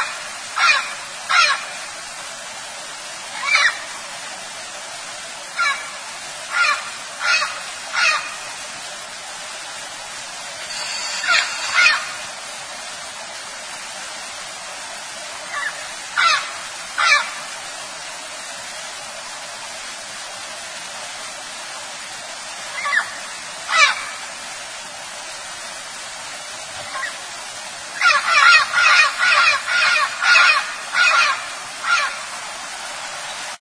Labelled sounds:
Turquoise-fronted Amazon (Amazona aestiva)
- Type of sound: song